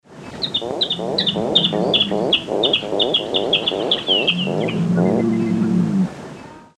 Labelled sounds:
Austral Rail (Rallus antarcticus)
- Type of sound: song
- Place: Estancia La Angostura, Santa Cruz, Argentina
- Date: 2005-11-13